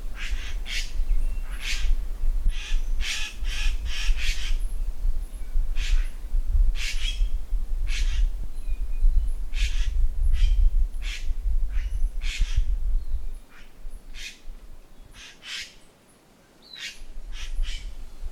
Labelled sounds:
Unicolored Jay (Aphelocoma unicolor)